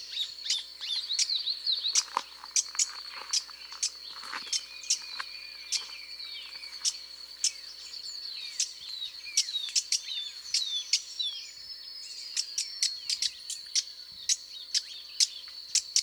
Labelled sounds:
Orange-eyed Thornbird (Phacellodomus erythrophthalmus)